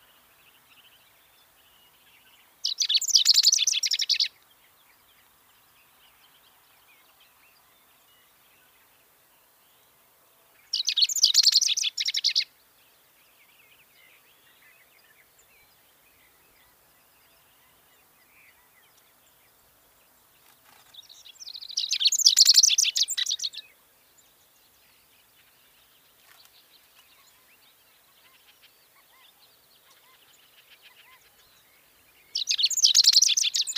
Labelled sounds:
Rufous-crowned Sparrow (Aimophila ruficeps)
- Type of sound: song